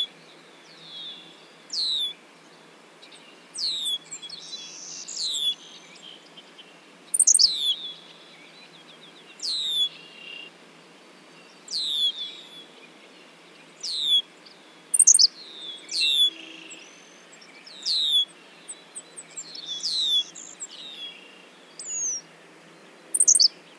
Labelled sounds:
Henslow's Sparrow (Centronyx henslowii)
- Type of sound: song